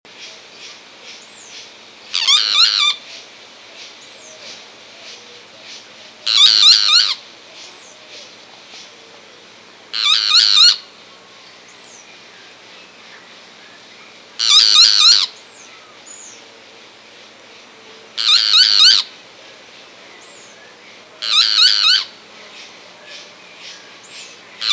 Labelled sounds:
Boat-billed Flycatcher (Megarynchus pitangua)
- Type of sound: song?
- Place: Brazil Estância Patrial, Londrina, PR, Brazil
- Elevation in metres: 577
- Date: 2008-11-25